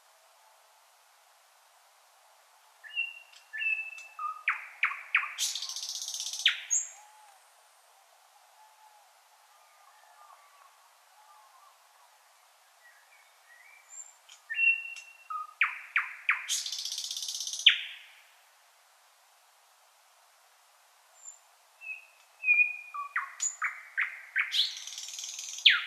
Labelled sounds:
Thrush Nightingale (Luscinia luscinia)
- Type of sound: song